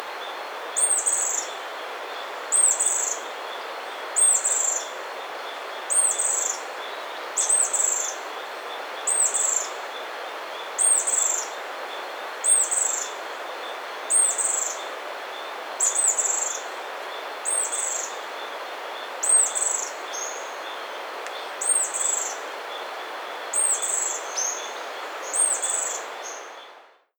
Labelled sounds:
Ashy-headed Tyrannulet (Phyllomyias cinereiceps)
- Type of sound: song
- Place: Santuario de Flora y Fauna Otún-Quimbaya, Pereira, Risaralda, Colombia
- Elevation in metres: 1700
- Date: 2018-11-13 09:30